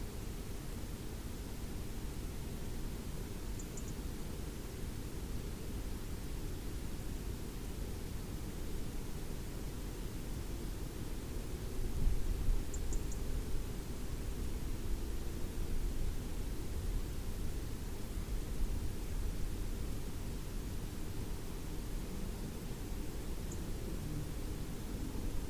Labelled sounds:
European Robin (Erithacus rubecula)
- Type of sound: nocturnal flight call